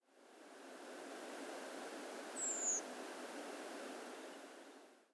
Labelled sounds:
Redwing (Turdus iliacus)
- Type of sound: flight call, nocturnal flight call
- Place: Tychy Hetmańska (near Tychy), Tychy, śląskie, Poland
- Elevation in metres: 260
- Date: 2020-03-18 03:12